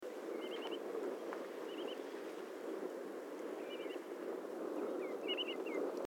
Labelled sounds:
Terek Sandpiper (Xenus cinereus)
- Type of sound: flight call
- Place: Barr al Hikman: Shannah area, Oman
- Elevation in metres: 0
- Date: 2010-02-06 13:19